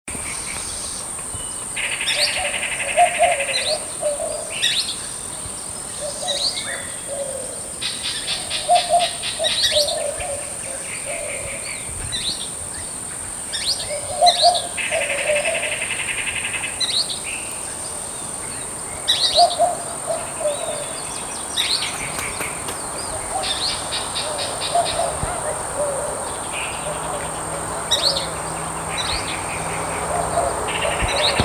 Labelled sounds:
Thick-billed Kingbird (Tyrannus crassirostris)
- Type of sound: call, song
- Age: adult
- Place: Blue Haven Rpad, Patagonia, Santa Cruz County, Arizona, United States
- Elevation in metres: 1200
- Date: 2018-07-08 08:00
- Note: Walking along Blue Haven Road, a dirt road running along sonoita creek riparian stretch with extensive cottonwood and willow gallery. Desert scrub along the edge. The pair of Thick-billed Kingbirds were about 5 meters up in the trees and calling frequently (or singing). The birds allowed me to get about 25 meters away